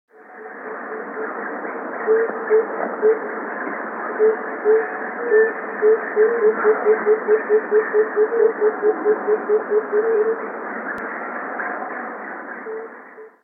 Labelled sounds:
Tambourine Dove (Turtur tympanistria)
- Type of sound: call
- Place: Gwassi Hills, Kenya
- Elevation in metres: 1850
- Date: 2014-11-02 08:00